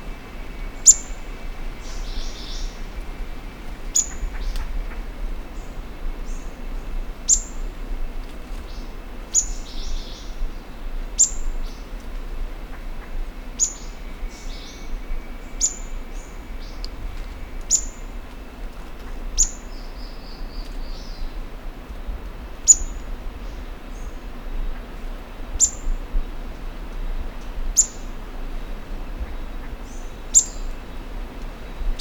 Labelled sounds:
Plain Xenops (Xenops minutus)
- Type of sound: call